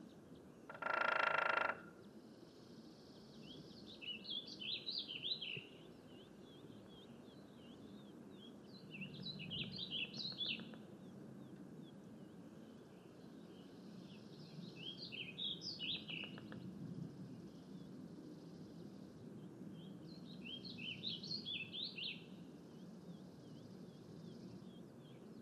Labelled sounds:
Hairy Woodpecker (Leuconotopicus villosus)
- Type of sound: drumming